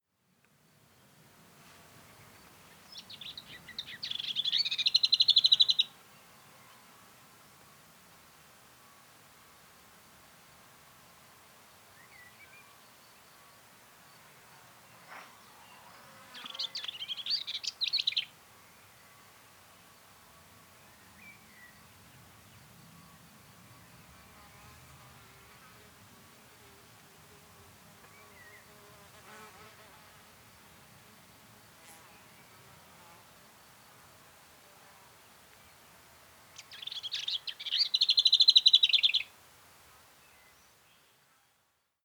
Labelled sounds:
Lesser Whitethroat (Curruca curruca)
- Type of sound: song
- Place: Saint-Vallier-de-Thiey, Alpes-Maritimes, Provence-Alpes-Côte d'Azur, France
- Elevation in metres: 1200
- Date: 2015-05-09 17:00